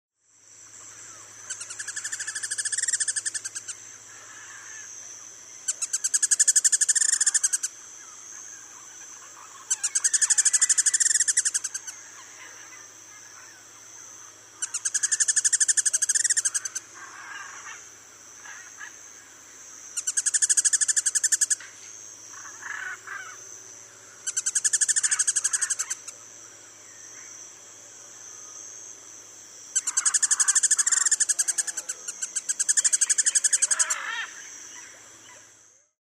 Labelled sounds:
Green-tailed Goldenthroat (Polytmus theresiae)